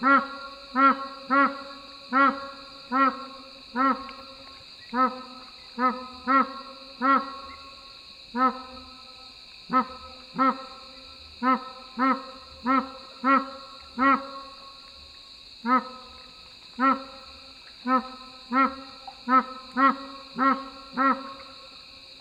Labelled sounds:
Magpie Goose (Anseranas semipalmata)
- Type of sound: call